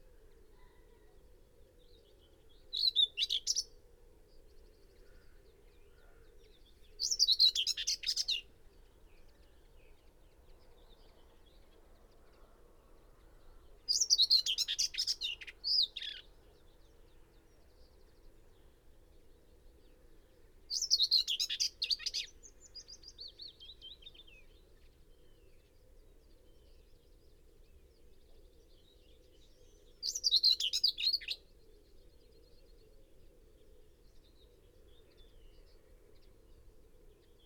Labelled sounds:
Common Whitethroat (Curruca communis)
- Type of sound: song
- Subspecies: communis
- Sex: male
- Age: adult
- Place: Ryedale District, (near Helperthorpe), North Yorkshire, England, United Kingdom
- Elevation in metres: 80
- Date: 2019-07-17 06:26